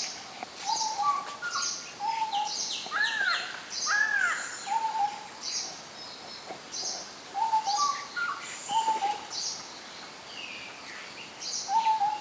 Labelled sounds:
Indian Scimitar Babbler (Pomatorhinus horsfieldii)